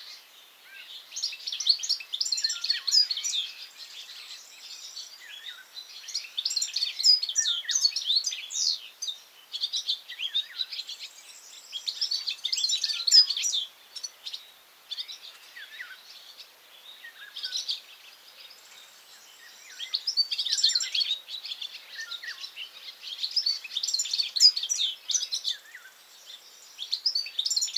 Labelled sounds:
European Goldfinch (Carduelis carduelis)
- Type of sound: song